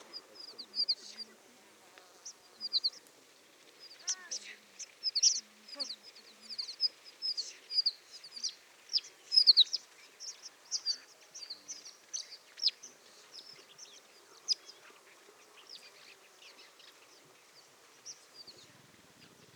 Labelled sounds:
Horned Lark (Eremophila alpestris)
- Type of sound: flight call
- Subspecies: brandti
- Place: Durgun, Khovd, Mongolia
- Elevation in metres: 1200
- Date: 2022-09-03 09:00